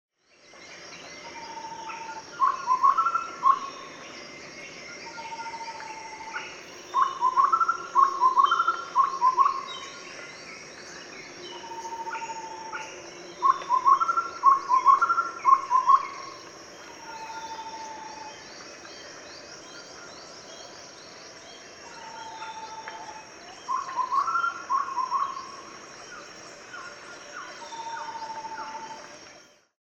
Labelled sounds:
Chestnut-rumped Babbler (Stachyris maculata)
- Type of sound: song
- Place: Rainforest Discovery Center, Sepilok, Sabah, Borneo, Malaysia
- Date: 2017-02-10 07:00
- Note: Alternative song